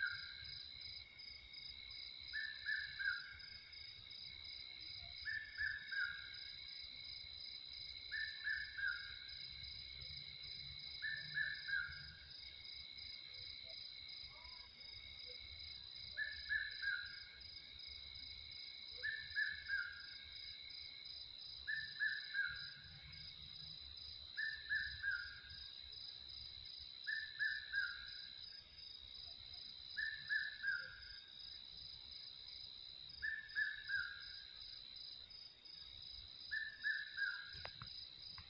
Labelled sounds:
Red-chested Cuckoo (Cuculus solitarius)
- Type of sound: song